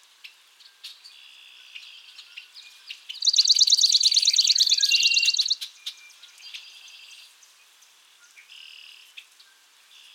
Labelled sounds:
Swamp Sparrow (Melospiza georgiana)
- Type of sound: song